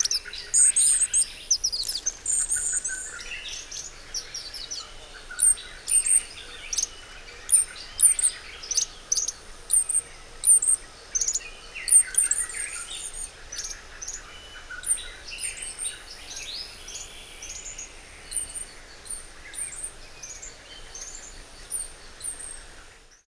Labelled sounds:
Dusky-blue Flycatcher (Muscicapa comitata)
- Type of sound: song